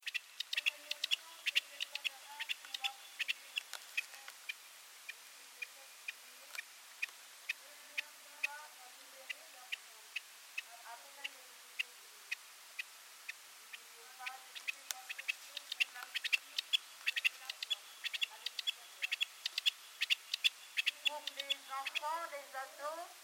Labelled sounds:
Rock Partridge (Alectoris graeca)
- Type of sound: song
- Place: La Salette-Fallavaux, Isère, Auvergne-Rhône-Alpes, France
- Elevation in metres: 1900
- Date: 2014-05-04 09:00